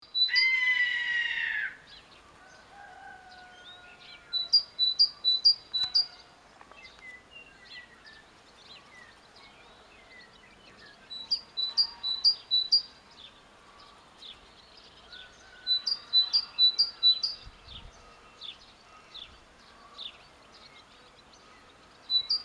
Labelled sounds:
Great Tit (Parus major)
- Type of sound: song
- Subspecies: major
- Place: Toky, Pidvolochys'kyi district, Ternopil's'ka oblast, Ukraine
- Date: 2018-04-16 13:25